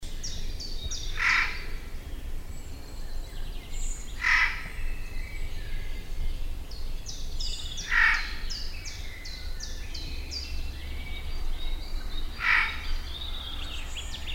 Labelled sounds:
Eurasian Jay (Garrulus glandarius)
- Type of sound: call
- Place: Büsingen, Schlatt, Switzerland
- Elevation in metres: 420
- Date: 2014-04-21 07:30
- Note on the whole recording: On top of a tree in a small wood piece in the field